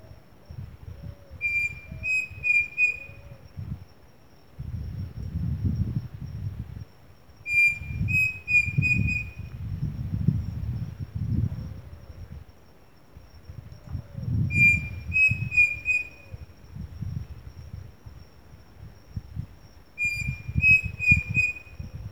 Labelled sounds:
Pavonine Cuckoo (Dromococcyx pavoninus)
- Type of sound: song
- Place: Isla Apipe Grande, Corrientes, Argentina
- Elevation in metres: 70
- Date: 2017-05-06 09:30
- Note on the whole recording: Individuo vocalizando de manera espontánea perchando a menos de un metro de altura del suelo en un sector de vegetación arbustiva aledaño a un camino de la isla. Todo el sector se encontraba rodeado de bañados